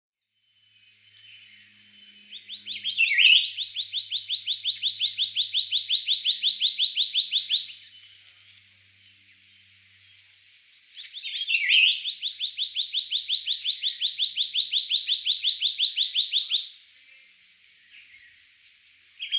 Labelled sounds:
Scrub Greenlet (Hylophilus flavipes)
- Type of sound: song
- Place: Mana Dulce, Cundinamarca, Colombia
- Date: 2010-01-04 13:00